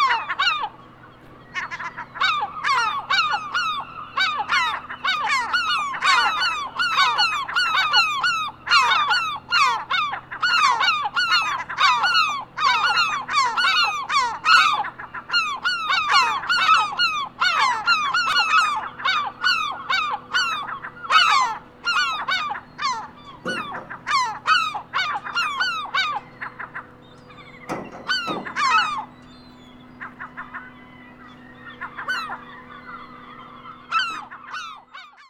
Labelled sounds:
European Herring Gull (Larus argentatus)